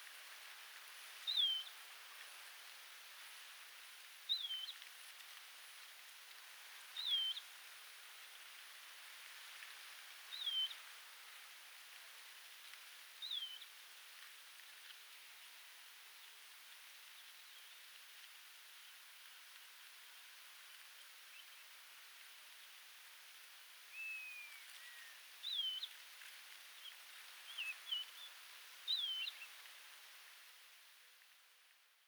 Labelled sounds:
Yellow-throated Longclaw (Macronyx croceus)
- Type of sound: song